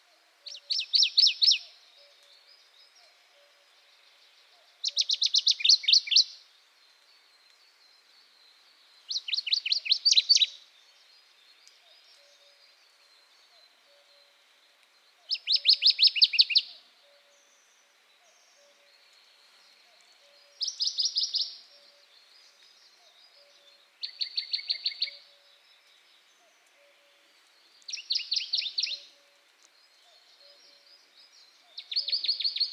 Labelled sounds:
Dusky Warbler (Phylloscopus fuscatus)
- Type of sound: song
- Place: Bol'shaya Rechka, Irkutsky District, Irkutskaya oblast', Russian Federation
- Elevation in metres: 460
- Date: 2019-06-18 11:00